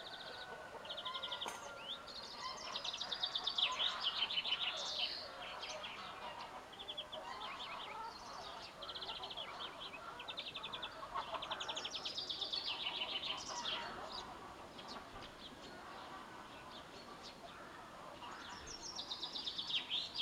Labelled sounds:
Common Chaffinch (Fringilla coelebs)